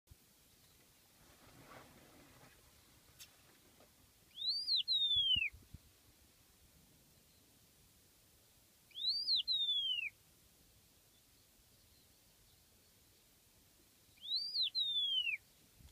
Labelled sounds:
Agulhas Long-billed Lark (Certhilauda brevirostris)
- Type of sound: song
- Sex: male
- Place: Agulhas Plains, Western Cape, South Africa
- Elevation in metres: 110
- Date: 2015-10-14 12:00
- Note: Recording taken with iPhone and no modification. Cooperative bird was already sitting on fence post when we drove up and continued to sing even with our presence